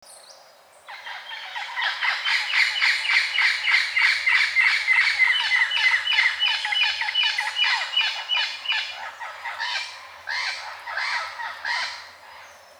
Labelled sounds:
Orange-winged Amazon (Amazona amazonica)
- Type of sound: call
- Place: Mucuri, Bahia, Brazil
- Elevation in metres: 10
- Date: 2019-08-24 05:30
- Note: FCF 2726